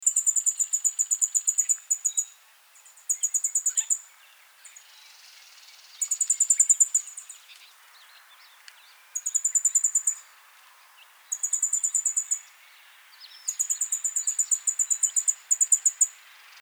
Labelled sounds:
Cinnamon-tailed Sparrow (Peucaea sumichrasti)
- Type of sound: call
- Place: Oaxaca: West of Tehuantepec, Mexico
- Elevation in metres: 110
- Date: 2015-03-24 06:47